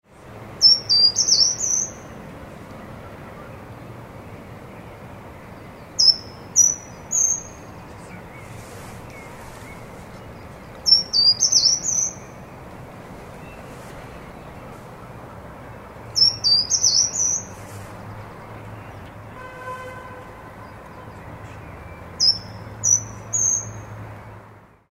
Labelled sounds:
Short-toed Treecreeper (Certhia brachydactyla)
- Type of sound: song
- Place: Malieveld, Den Haag, ZH, Netherlands
- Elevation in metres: 1
- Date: 2011-04-25 05:45
- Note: A real Citycreeper, probably breeding along a busy road and singing way before sunrise